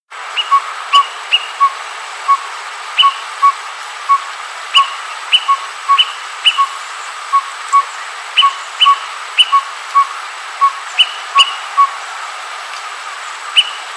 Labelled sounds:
Mountain Pygmy Owl (Glaucidium gnoma)
- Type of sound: call, song
- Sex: male
- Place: Carretera 16--KM 286, Yécora, Sonora, Mexico
- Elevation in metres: 1700
- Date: 2015-08-14 16:00
- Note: Same recording as Greater Pewee XC292144. Same individual as XC284074 and XC292157. Amplification, low and high pass filters used in Audacity